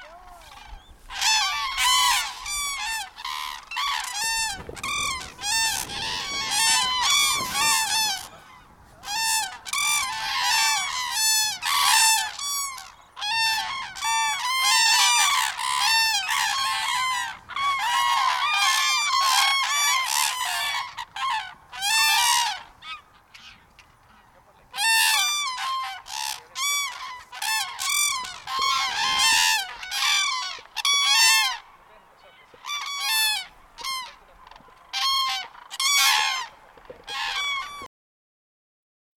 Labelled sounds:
Common Crane (Grus grus)